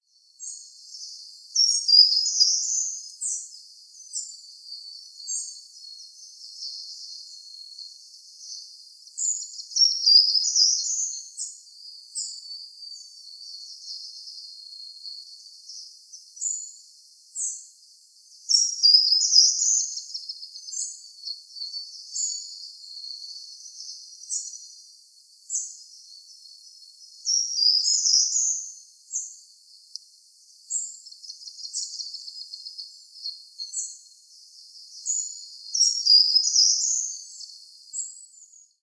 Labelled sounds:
Short-toed Treecreeper (Certhia brachydactyla)
- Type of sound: song
- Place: Riesewohld, Dithmarschen, Schleswig-Holstein, VI, Germany
- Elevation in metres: 60
- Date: 2013-06-04 05:29
- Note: Sound trapped in mixed dedicuous forest. Sounds with lower frequencies filtered out, rests are still audible